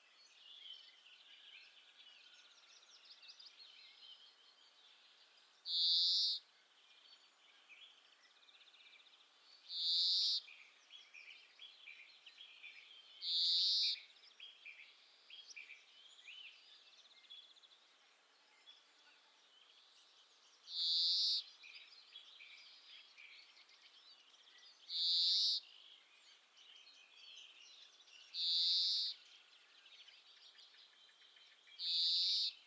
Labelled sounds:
European Greenfinch (Chloris chloris)
- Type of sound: song